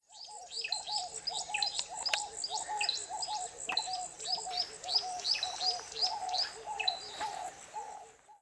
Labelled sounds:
Tawny-flanked Prinia (Prinia subflava)
- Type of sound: song
- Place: Kassagne, Foni Bintang Karenai, Brikama, Gambia
- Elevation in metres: 20
- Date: 2023-11-20 07:30